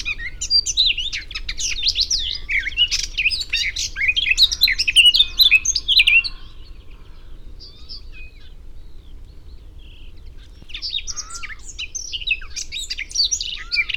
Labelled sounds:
Eurasian Blackcap (Sylvia atricapilla)
- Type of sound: song